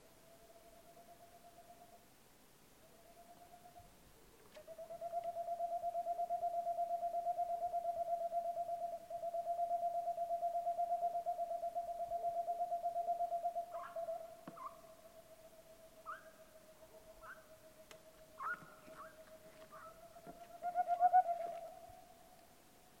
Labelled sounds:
Boreal Owl (Aegolius funereus)
- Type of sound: call, song
- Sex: female, male
- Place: Gmina Gródek, białostocki, Podlaskie Voivodeship, Poland
- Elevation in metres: 160
- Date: 2014-04-16 23:30
- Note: probably copulation near nest hole